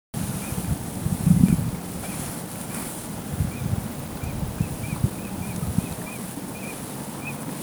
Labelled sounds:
Eurasian Teal (Anas crecca)
- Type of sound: call, flight call
- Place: Bratislava, Bratislava IV, Bratislava Region, Slovakia
- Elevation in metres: 140
- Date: 2022-01-13 17:00
- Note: High-pass filtered, normalized Flying from the stream to Austria, calm weather, a small flock